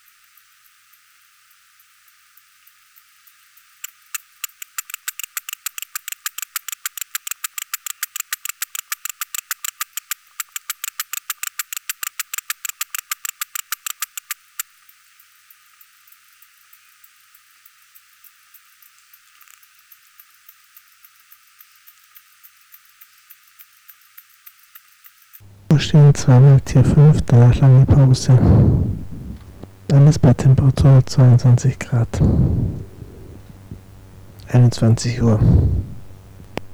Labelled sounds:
Hvar Saw Bush-cricket (Barbitistes kaltenbachi)
- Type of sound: ? calling song